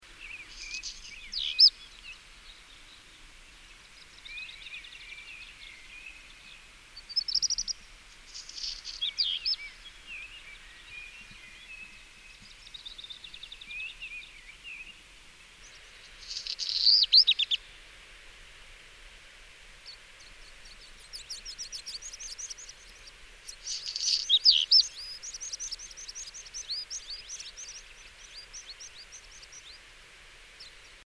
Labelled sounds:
Black Redstart (Phoenicurus ochruros)
- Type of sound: song
- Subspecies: gibraltariensis
- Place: Tarnawa Niżna, Bieszczady Mountains, Poland
- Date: 2011-03-30 9:00